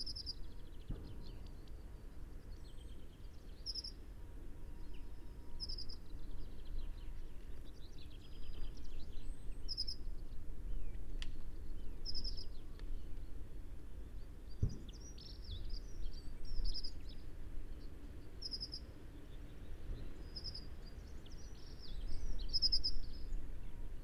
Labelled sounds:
Dunnock (Prunella modularis)
- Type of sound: call